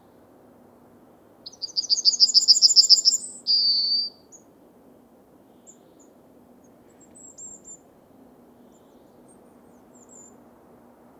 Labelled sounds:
Yellowhammer (Emberiza citrinella)
- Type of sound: song